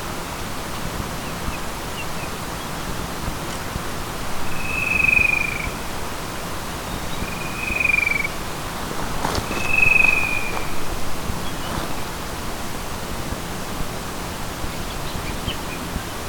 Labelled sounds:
Fan-tailed Cuckoo (Cacomantis flabelliformis)
- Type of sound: song